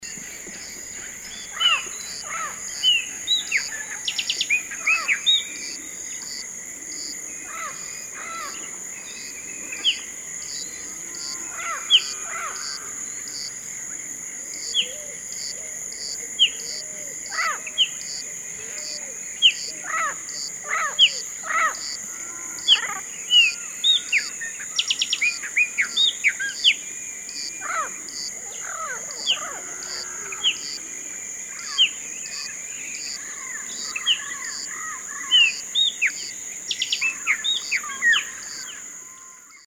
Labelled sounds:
Chopi Blackbird (Gnorimopsar chopi)
- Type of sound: song
- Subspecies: chopi
- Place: Aquidauana, MS. Fazenda Aguapé, Brazil
- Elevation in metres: 128
- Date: 2004-07-15 16:58
- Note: Pasture with scattered trees. Single bird